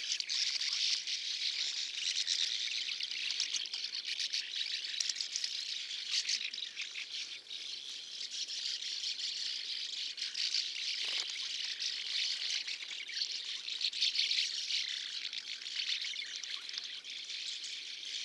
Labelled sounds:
Pale Martin (Riparia diluta)